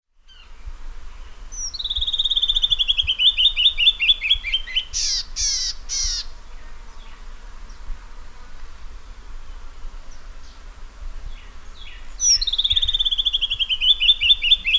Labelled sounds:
Canyon Wren (Catherpes mexicanus)
- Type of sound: song
- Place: Montosa Canyon, Santa Rita Mtns, Santa Cruz County, Arizona, United States
- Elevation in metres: 1300
- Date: 2020-07-22 07:43
- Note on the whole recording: Singing from an elevated perch on top of a dead mesquite on the canyon slope. Juveniles nearby